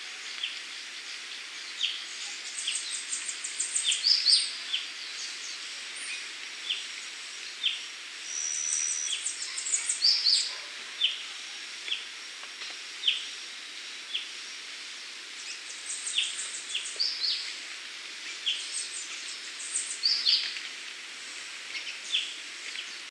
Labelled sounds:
Guianan Tyrannulet (Zimmerius acer)
- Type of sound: call